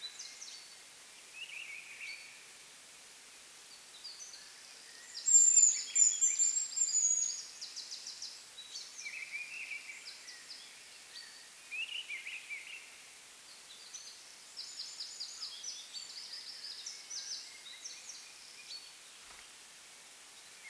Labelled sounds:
Hazel Grouse (Tetrastes bonasia)
- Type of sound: song